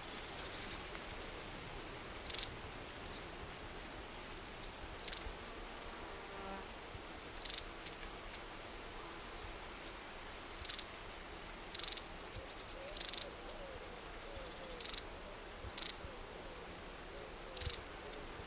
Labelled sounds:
Long-tailed Tit (Aegithalos caudatus)